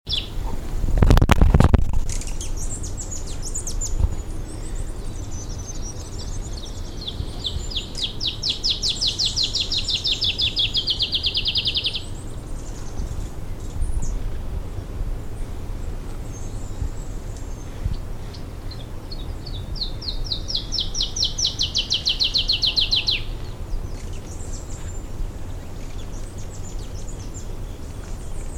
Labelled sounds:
Black-crested Warbler (Myiothlypis nigrocristata)